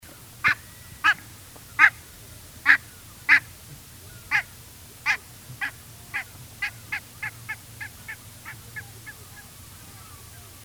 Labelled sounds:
Barnacle Goose (Branta leucopsis)
- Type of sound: flight call
- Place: Hallands Väderö, Sweden
- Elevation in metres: 5
- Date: 2017-05-06 08:35
- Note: Single flying and landing